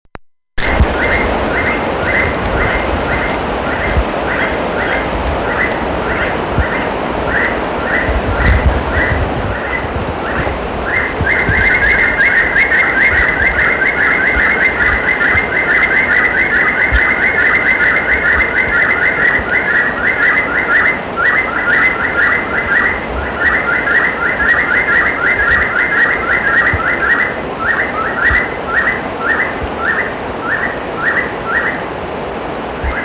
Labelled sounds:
Stripe-faced Wood Quail (Odontophorus balliviani)
- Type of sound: song
- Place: Esperanza, Manu Road, Cusco, Peru
- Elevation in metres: 2780
- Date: 2009-06-15 15:27